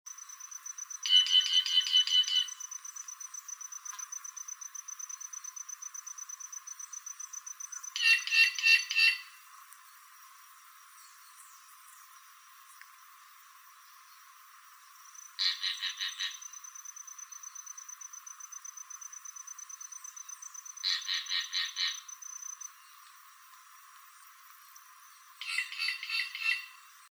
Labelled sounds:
Inca Jay (Cyanocorax yncas)
- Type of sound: call, song
- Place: Pava Negra Nature Reserve - Florencia, Caquetá., Colombia
- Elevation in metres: 1400
- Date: 2020-10-10 16:30